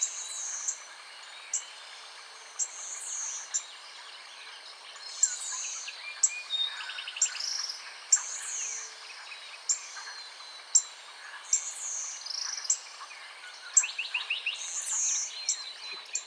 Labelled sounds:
Blue-black Grassquit (Volatinia jacarina)
- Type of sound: song